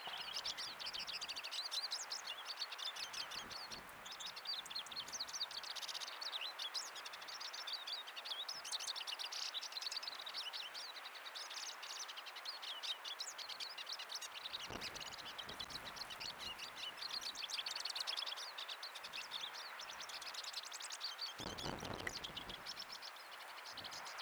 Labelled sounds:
Black-chinned Siskin (Spinus barbatus)
- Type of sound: song
- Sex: male
- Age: adult
- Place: Hummock Island, United Kingdom
- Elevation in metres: 10
- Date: 2021-11-01 08:30